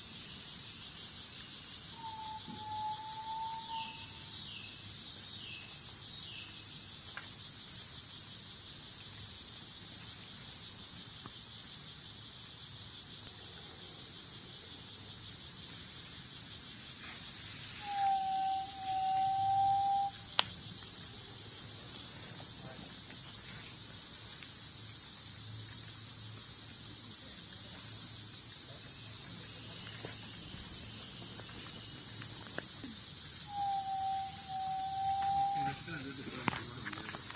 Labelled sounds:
Slaty-breasted Tinamou (Crypturellus boucardi)
- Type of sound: song
- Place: Estación Biológica La Selva, Sarapiqui, Heredia, Costa Rica
- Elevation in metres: 70
- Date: 2019-03-15 11:00